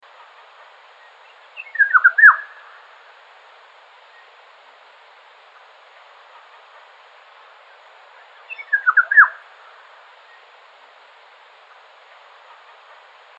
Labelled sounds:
Brown Oriole (Oriolus szalayi)
- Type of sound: song
- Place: Batanta Island, Indonesia
- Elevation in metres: 40
- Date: 2009-08-05